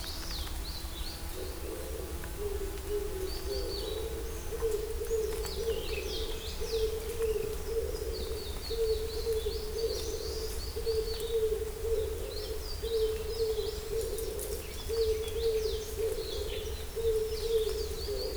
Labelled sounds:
Oriental Turtle Dove (Streptopelia orientalis)
- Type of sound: song